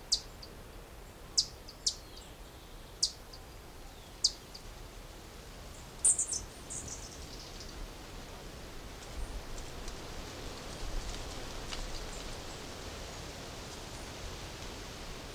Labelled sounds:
Sparkling Violetear (Colibri coruscans)